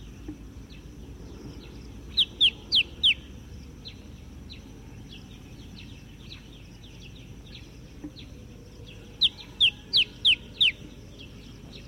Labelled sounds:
Splendid Sunbird (Cinnyris coccinigastrus)
- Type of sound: song